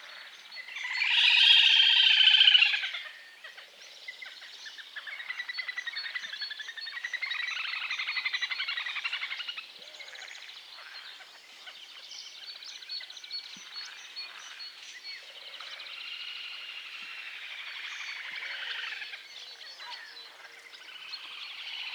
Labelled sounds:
Little Grebe (Tachybaptus ruficollis)